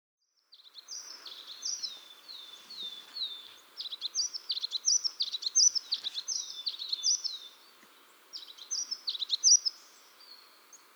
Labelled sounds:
European Crested Tit (Lophophanes cristatus)
- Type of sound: song
- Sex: male
- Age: adult
- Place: Rotlia Stange, County of Hedmark, Norway
- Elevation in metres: 150
- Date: 2020-03-09 09:08